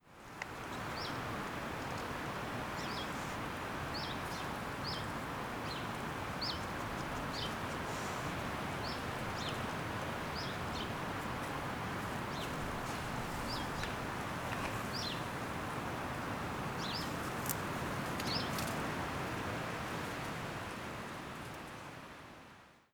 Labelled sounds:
Common Chiffchaff (Phylloscopus collybita)
- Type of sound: call, sweeoo call
- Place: Naturpark Stromberg-Heuchelberg, Baden-Württemberg, Germany
- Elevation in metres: 320
- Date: 2017-04-04 15:30